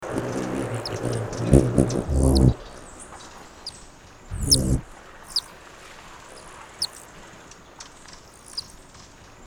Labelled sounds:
Black-crested Coquette (Lophornis helenae)
- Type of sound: call, wing noise
- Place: Tapir Gardens, Limon, Costa Rica
- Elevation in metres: 550
- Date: 2014-02-12 13:30
- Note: natural vocalization; calls and wing noise from a male bird visiting some porterweed at very close range. Surrounding habitat was dense primary foothill forest. The bird was calling consistently, but this was all I could get due to very heavy traffic nearby